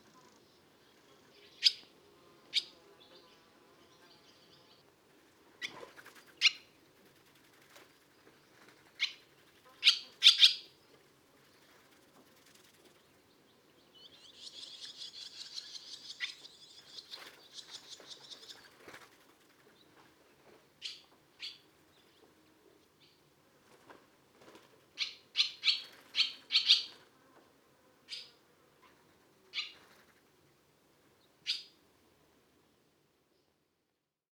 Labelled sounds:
Barn Swallow (Hirundo rustica)